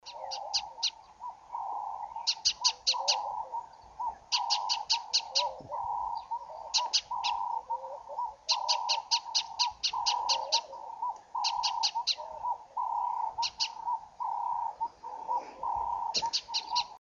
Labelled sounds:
Scarlet-chested Sunbird (Chalcomitra senegalensis)
- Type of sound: call
- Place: Zambia South Luangwa National Park Home, Zambia
- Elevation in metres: 510
- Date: 2004-07-15 08:00